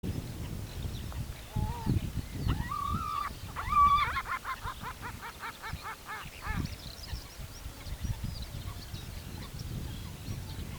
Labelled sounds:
Caspian Gull (Larus cachinnans)
- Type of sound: song
- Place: Priyutnenskiy rayon, Respublika Kalmykiya, Russian Federation
- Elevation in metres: 10
- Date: 2017-04-13 06:00